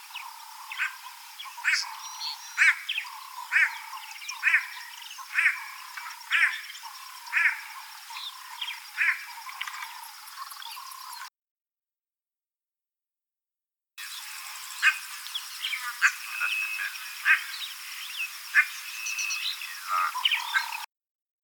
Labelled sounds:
White-bellied Go-away-bird (Crinifer leucogaster)
- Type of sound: call
- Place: Babati, Manyara Region, Tanzania
- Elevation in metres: 1100
- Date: 2018-06-14 10:30
- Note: In the bush, not far from a river. Maybe White-bellied Go-away-bird ? Thank you for help. Bernard Confirmation by James Bradly